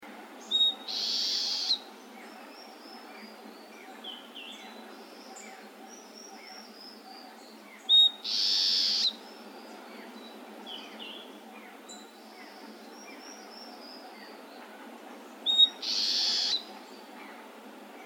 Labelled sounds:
Ochre-rumped Antbird (Drymophila ochropyga)
- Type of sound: song
- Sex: male
- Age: adult
- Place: Trilha do Mirante, Parque Natural Municipal Nascentes de Paranapiacaba, Santo André, SP, Brazil
- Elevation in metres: 1000
- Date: 2023-02-15 08:49